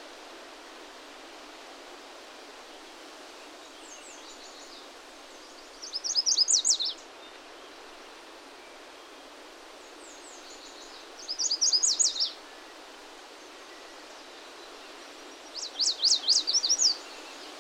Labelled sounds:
American Yellow Warbler (Setophaga aestiva)